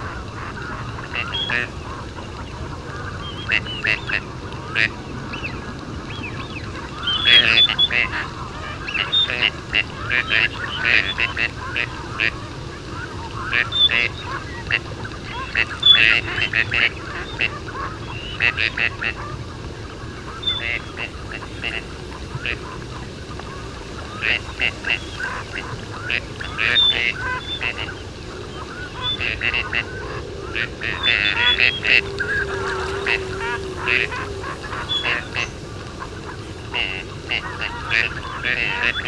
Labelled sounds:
Gadwall (Mareca strepera)
- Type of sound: call